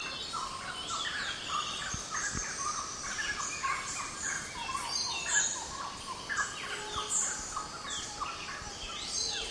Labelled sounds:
Grey-cowled Wood Rail (Aramides cajaneus)
- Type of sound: song
- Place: Parque Nacional Yacambú, Lara, Venezuela
- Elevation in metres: 1800
- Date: 2011-09-01 09:30